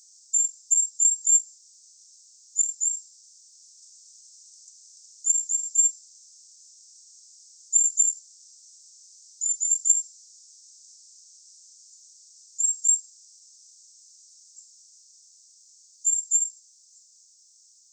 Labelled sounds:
Common Firecrest (Regulus ignicapilla)
- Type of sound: contact call